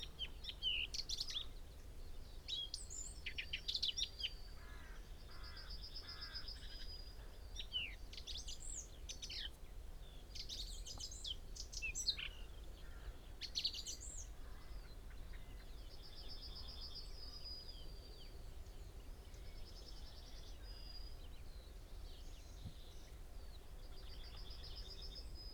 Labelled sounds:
Eurasian Blackcap (Sylvia atricapilla)
- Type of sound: song
- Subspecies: atricapilla
- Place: Ryedale District (near Helperthorpe), North Yorkshire, England, United Kingdom
- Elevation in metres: 120
- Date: 2021-07-09 08:09